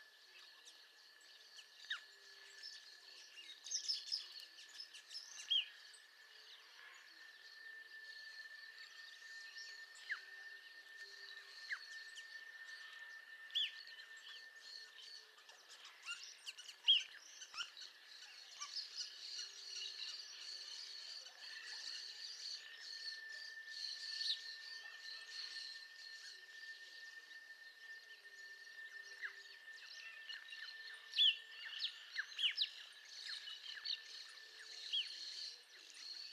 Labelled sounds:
Bolivian Blackbird (Oreopsar bolivianus)